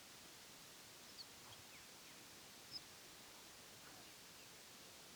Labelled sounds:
Horned Lark (Eremophila alpestris)
- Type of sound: flight call, nocturnal flight call
- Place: Chandmani, Khovd, Mongolia
- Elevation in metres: 3200
- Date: 2022-09-02 06:00